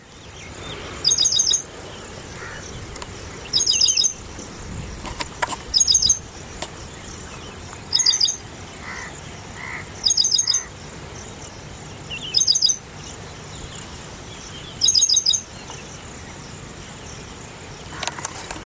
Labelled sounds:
Ashy Prinia (Prinia socialis)
- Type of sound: call
- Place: Durgapur, Bardhaman, West Bengal, India
- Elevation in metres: 80
- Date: 2014-06-02 07:00